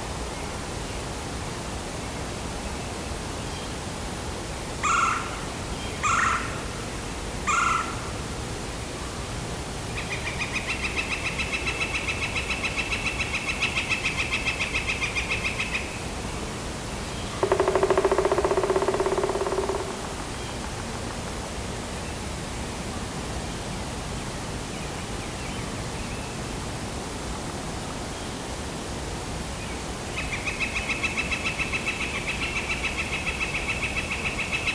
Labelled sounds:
Pileated Woodpecker (Dryocopus pileatus)